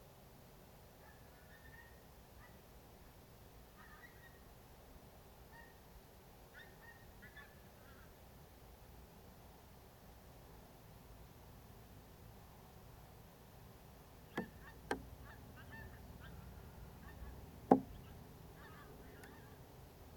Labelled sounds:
Pink-footed Goose (Anser brachyrhynchus)
- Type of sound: nocturnal flight call